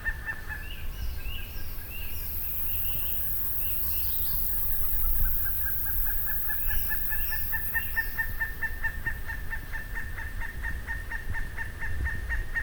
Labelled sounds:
Grey-headed Kite (Leptodon cayanensis)